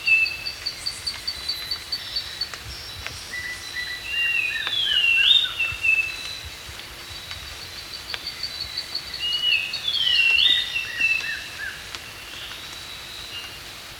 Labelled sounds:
Foothill Schiffornis (Schiffornis aenea)
- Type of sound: song